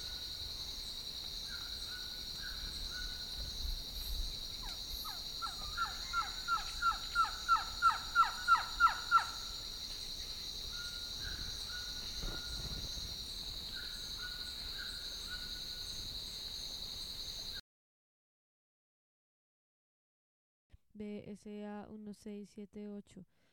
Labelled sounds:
Green-backed Trogon (Trogon viridis)